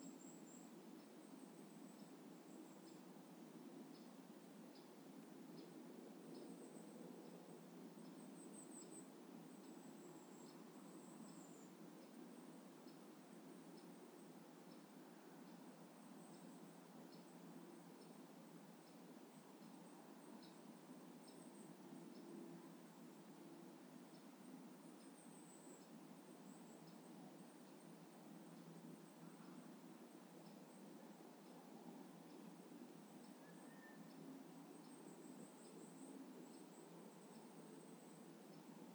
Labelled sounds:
Goldcrest (Regulus regulus)
- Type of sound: call